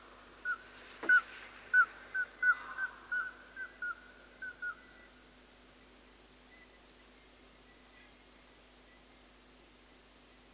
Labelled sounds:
Common Scoter (Melanitta nigra)
- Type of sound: nocturnal flight call, wing beats, wingsong
- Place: Hov, Uppsala, Uppsala län, Sweden
- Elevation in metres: 30
- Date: 2023-04-13 00:54